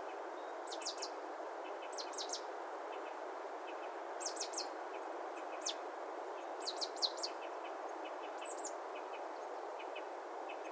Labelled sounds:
Red Crossbill (Loxia curvirostra)
- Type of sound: call